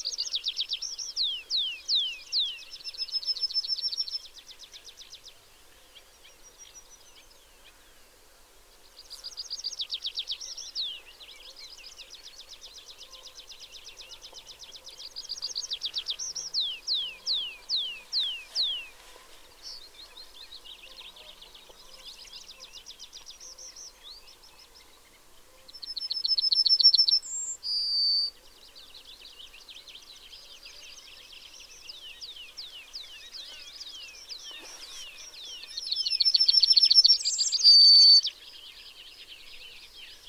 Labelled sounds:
Yellowhammer (Emberiza citrinella)
- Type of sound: song